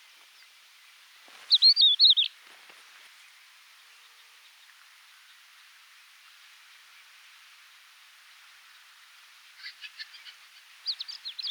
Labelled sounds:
Crested Lark (Galerida cristata)